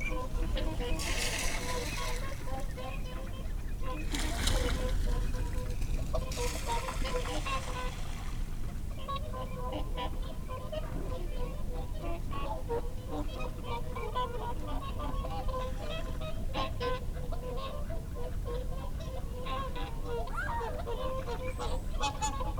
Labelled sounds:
Whooper Swan (Cygnus cygnus)